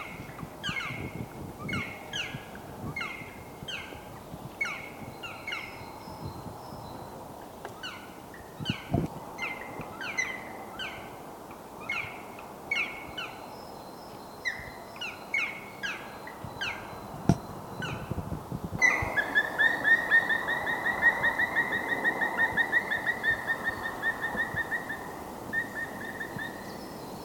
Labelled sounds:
Black Woodpecker (Dryocopus martius)
- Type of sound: song